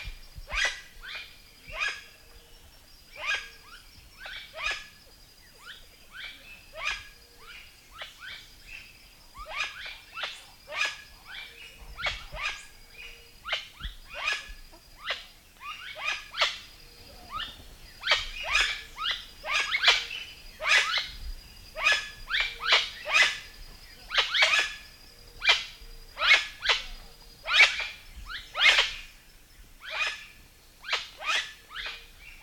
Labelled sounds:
Colombian Chachalaca (Ortalis columbiana)
- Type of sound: call